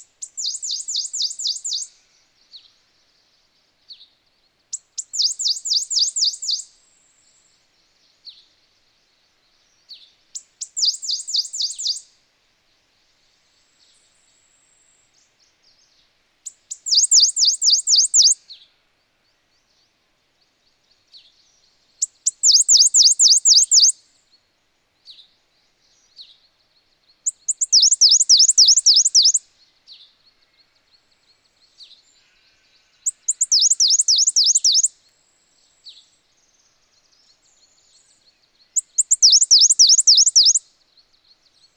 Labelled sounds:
Western Crowned Warbler (Phylloscopus occipitalis)
- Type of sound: call